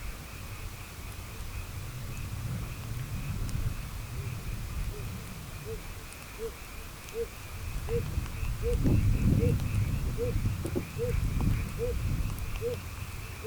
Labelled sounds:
Von Schrenck's Bittern (Ixobrychus eurhythmus)